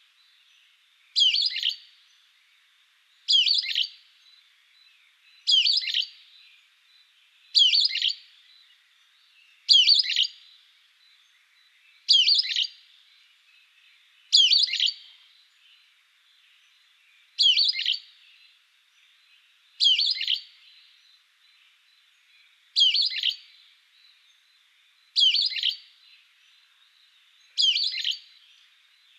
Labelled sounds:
Sulphur-bellied Flycatcher (Myiodynastes luteiventris)
- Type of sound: dawn song